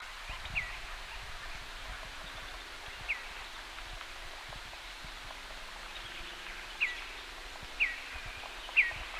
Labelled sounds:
Western Bluebird (Sialia mexicana)
- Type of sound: song
- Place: Mount Laguna, CA, United States
- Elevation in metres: 1400
- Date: 2007-02-21 08:20
- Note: ID certainty 80%. (Archiv. tape 501 side A track 76 seq. A)